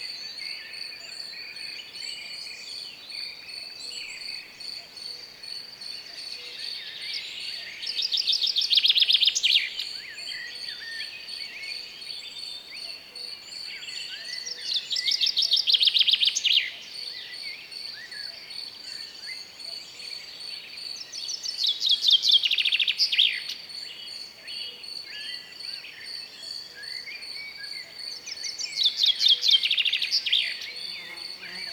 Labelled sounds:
Common Chaffinch (Fringilla coelebs)
- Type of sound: song